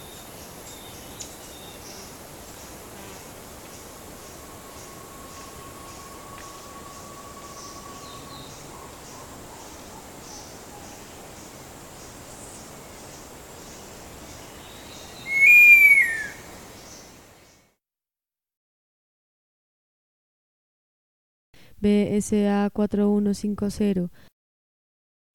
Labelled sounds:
Scaled Fruiteater (Ampelioides tschudii)